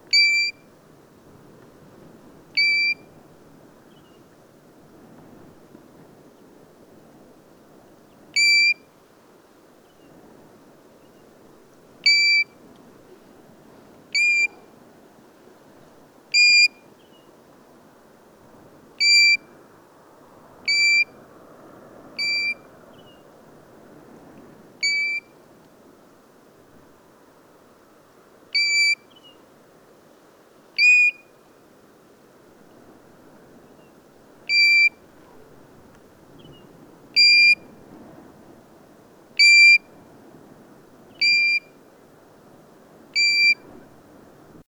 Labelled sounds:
European Golden Plover (Pluvialis apricaria)
- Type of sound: alarm call